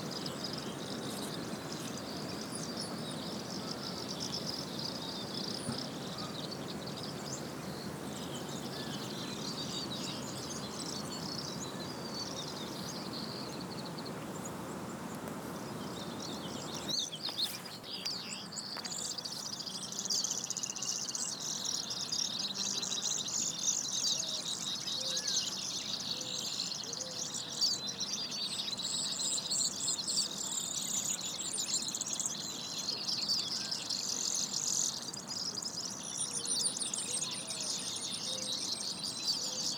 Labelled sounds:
Brewer's Sparrow (Spizella breweri)
- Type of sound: song